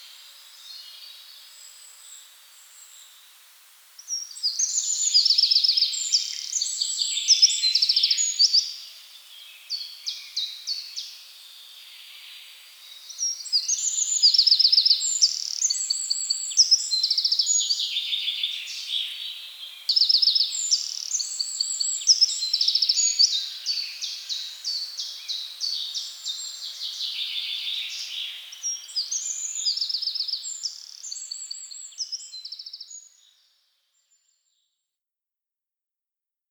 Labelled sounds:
Eurasian Wren (Troglodytes troglodytes)
- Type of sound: song